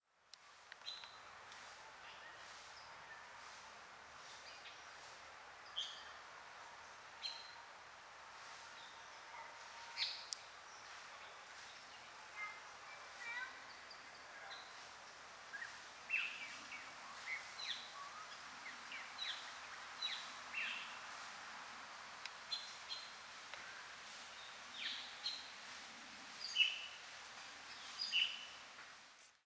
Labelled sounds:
Australasian Figbird (Sphecotheres vieilloti)
- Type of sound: call
- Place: Cape Tribulation, Douglas Shire, Queensland, Australia
- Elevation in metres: 20
- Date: 2017-07-23 10:30
- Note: Walking the Dubuji boardwalk. Calling bird, honeyeater?